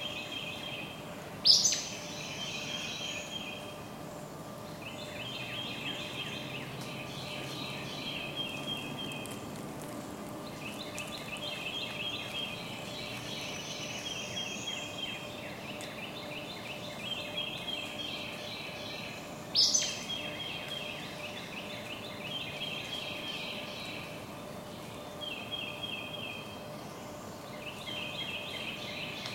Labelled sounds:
Acadian Flycatcher (Empidonax virescens)
- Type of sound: song